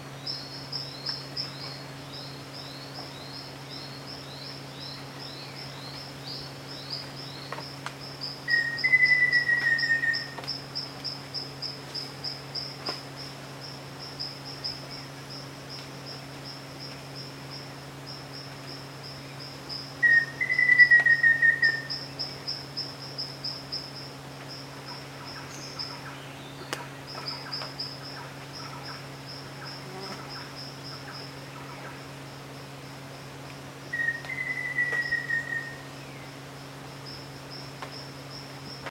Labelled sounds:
Black-faced Antthrush (Formicarius analis)
- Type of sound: song